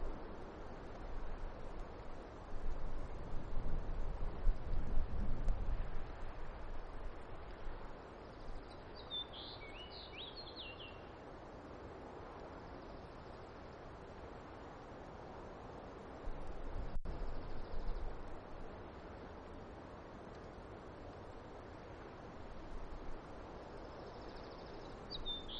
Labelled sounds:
Red Fox Sparrow (Passerella iliaca)
- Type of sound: song